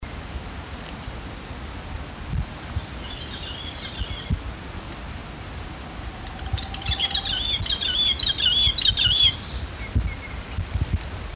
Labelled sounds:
Scarlet-bellied Mountain Tanager (Anisognathus igniventris)
- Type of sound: song
- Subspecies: erythrotus
- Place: Imbabura: Intag: Laguna Cuicocha-Apuela road, Ecuador
- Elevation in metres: 3200
- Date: 1995-01-10 10:00